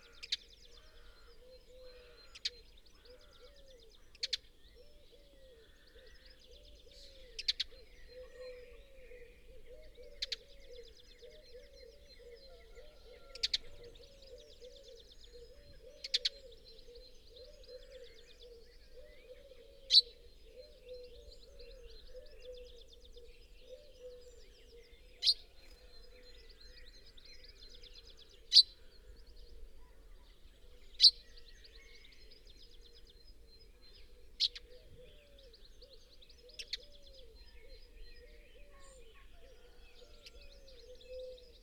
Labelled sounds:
Eurasian Tree Sparrow (Passer montanus)
- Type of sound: call